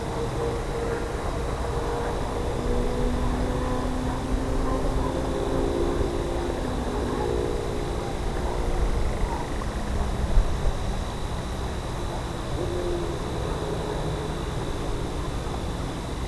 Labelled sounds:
European Nightjar (Caprimulgus europaeus)
- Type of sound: call, song
- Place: Torre D'Aires, Luz de Tavira, Tavira, Faro District, Portugal
- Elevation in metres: 0
- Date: 2023-07-12 21:40